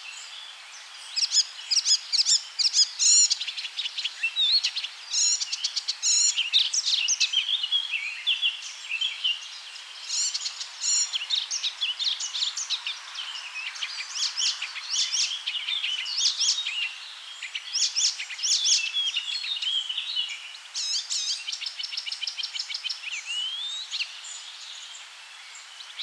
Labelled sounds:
Icterine Warbler (Hippolais icterina)